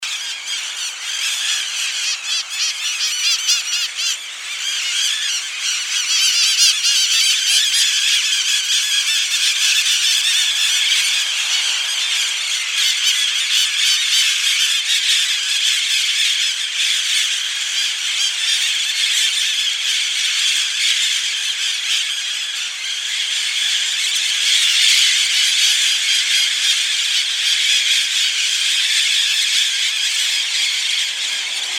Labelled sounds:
Green Parakeet (Psittacara holochlorus)
- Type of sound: call
- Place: McAllen, Hidalgo County, Texas, United States
- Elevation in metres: 30
- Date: 2014-12-26 17:30
- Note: Din of an evening pre-roosting staging group (same as in XC208834) on power lines along busy urban strip mall road. Perhaps about 1500 individuals involved. Towards end of cut, several birds flew across road into tree plantings, where they likely roost